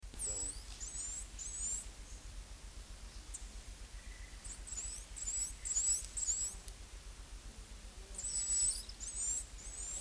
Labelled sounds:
Masked Tanager (Stilpnia nigrocincta)
- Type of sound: call
- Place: Cristalino Jungle Lodge, MT, Brazil
- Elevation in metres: 240
- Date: 2004-06-09
- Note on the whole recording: Previously published on AVoCet as AV10140. Certainty: 100%. ID determined by: not specifically indicated; recordist normally sees birds recorded and indicates if any question. GPS: Google Earth. could be song